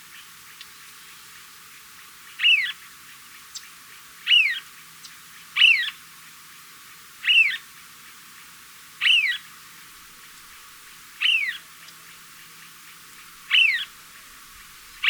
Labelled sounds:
Grey Hypocolius (Hypocolius ampelinus)
- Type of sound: call